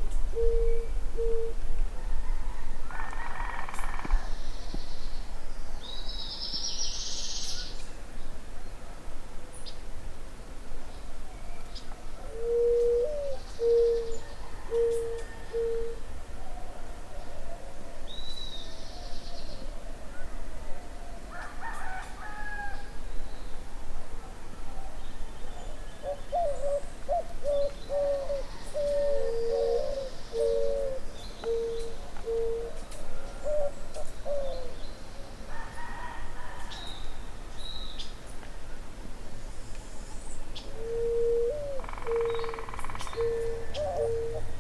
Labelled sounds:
Zenaida Dove (Zenaida aurita)
- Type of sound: song